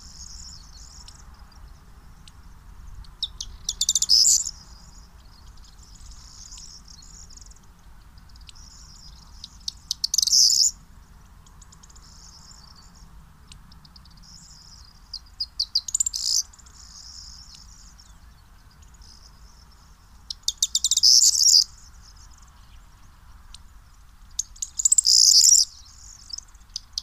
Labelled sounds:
Corn Bunting (Emberiza calandra)